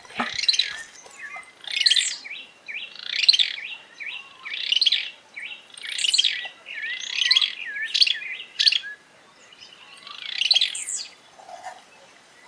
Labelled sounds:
Tawny-crowned Pygmy Tyrant (Euscarthmus meloryphus)
- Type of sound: song
- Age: adult
- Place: Euclides da Cunha, Bahia, Brazil
- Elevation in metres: 550
- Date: 2022-01-09 12:01